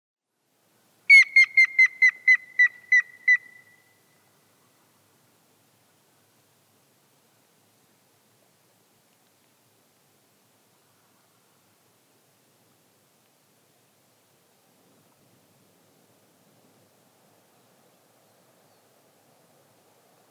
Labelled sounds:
Grey-headed Woodpecker (Picus canus)
- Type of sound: drumming, song
- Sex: male
- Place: Söderfors area, Sweden
- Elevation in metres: 50
- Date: 2012-03-24 10:10
- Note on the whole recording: After one round of playback of calls, this male started calling and drumming for at least 45min. Same bird on XC98151 - XC98155